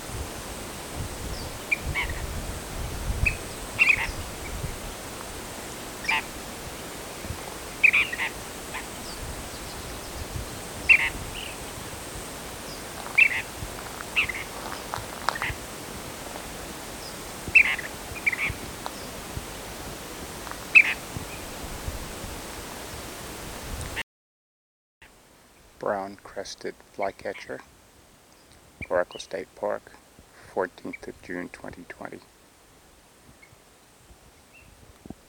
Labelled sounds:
Ash-throated Flycatcher (Myiarchus cinerascens)
- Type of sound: call